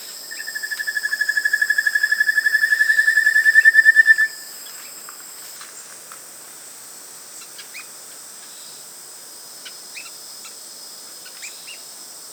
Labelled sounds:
Black-headed Antthrush (Formicarius nigricapillus)
- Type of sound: song